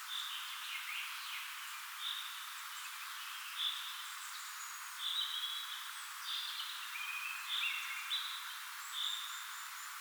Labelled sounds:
Common Chaffinch (Fringilla coelebs)